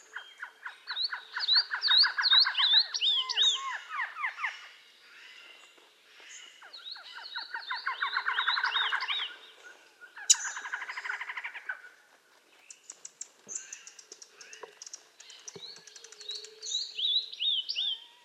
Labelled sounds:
Red-breasted Chat (Granatellus venustus)
- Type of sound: song